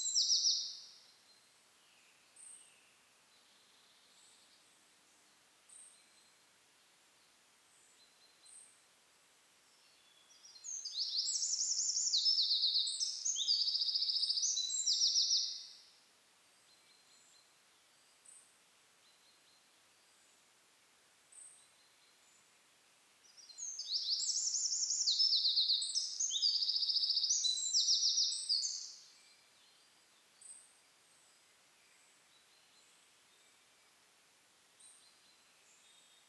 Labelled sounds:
Eurasian Wren (Troglodytes troglodytes)
- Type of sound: song